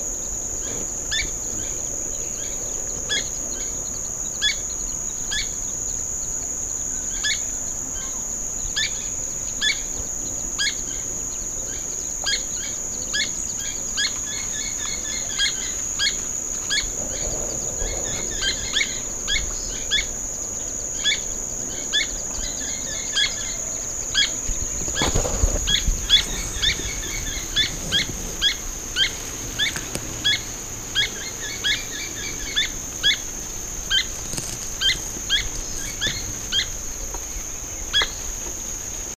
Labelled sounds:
Rusty-backed Spinetail (Cranioleuca vulpina)